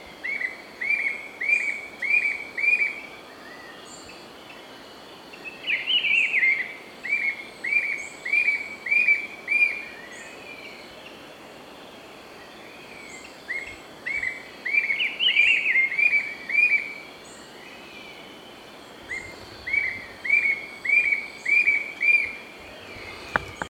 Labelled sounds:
Bright-rumped Attila (Attila spadiceus)
- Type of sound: song